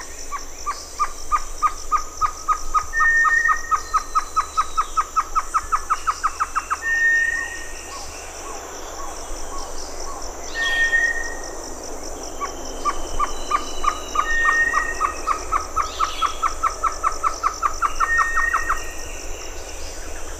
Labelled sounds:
Great Antshrike (Taraba major)
- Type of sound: song